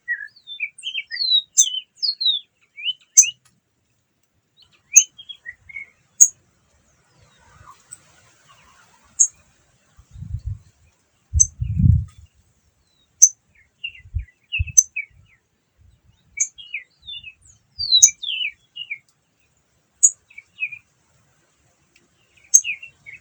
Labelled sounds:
Northern Waterthrush (Parkesia noveboracensis)
- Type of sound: aberrant, song
- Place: Butare, Coro (near Coro), Colina, Falcón, Venezuela
- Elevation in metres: 20
- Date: 2020-12-25 10:00